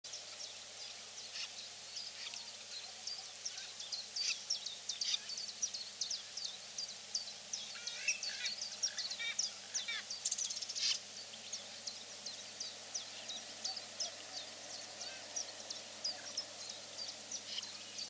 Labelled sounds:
Common Snipe (Gallinago gallinago)
- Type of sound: flight call
- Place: brazo del este, sevilla, andalucía, Spain
- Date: 2016-01-22